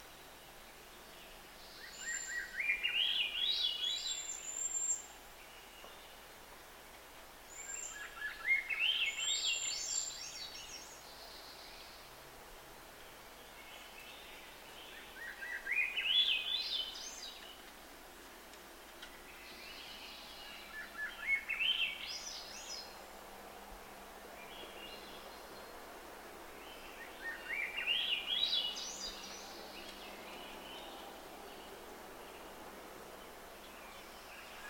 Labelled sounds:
Swainson's Thrush (Catharus ustulatus)
- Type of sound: song
- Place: Quilcene, Jefferson County, Washington, United States
- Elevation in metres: 100
- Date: 2020-06-26 20:30